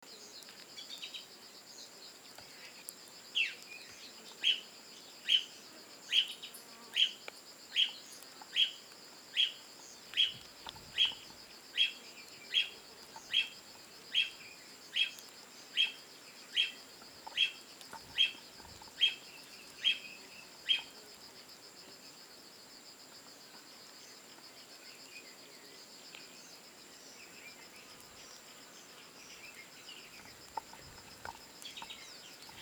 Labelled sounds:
Lesser Honeyguide (Indicator minor)
- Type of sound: song
- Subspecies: teitensis
- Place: Ruma National Park, Kenya
- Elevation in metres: 1200
- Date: 2020-03-06 11:30